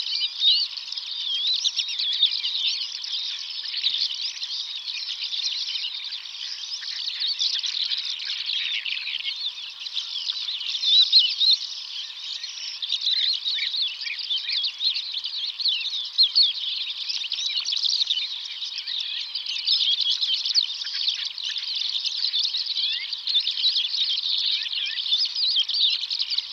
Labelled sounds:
Dupont's Lark (Chersophilus duponti)
- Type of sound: song